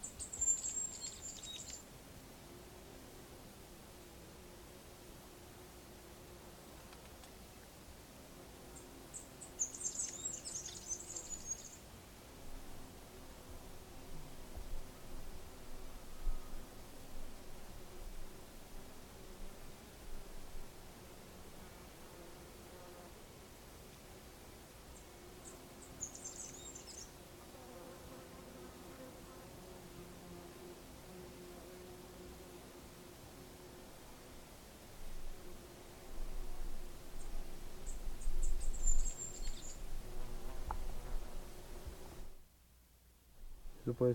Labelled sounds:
Masked Flowerpiercer (Diglossa cyanea)